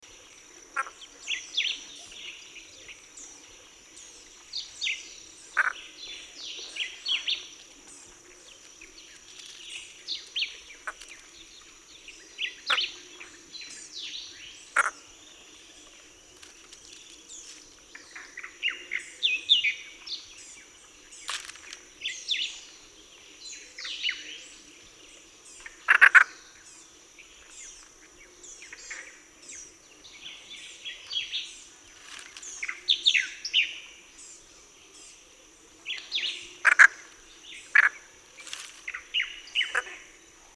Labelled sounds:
Great Lizard Cuckoo (Coccyzus merlini)
- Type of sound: call
- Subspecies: bahamensis
- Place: Maiden Hair Coppice, North Andros, Bahamas
- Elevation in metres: 20
- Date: 2016-05-22 07:20
- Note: calls from the same pair as in XC331781, in response to playback